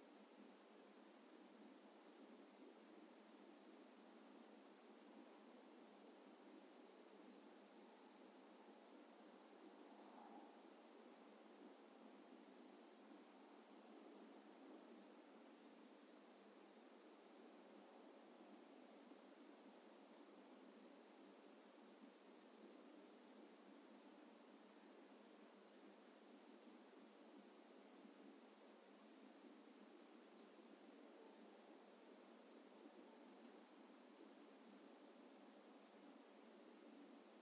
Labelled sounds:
Common Blackbird (Turdus merula)
- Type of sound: call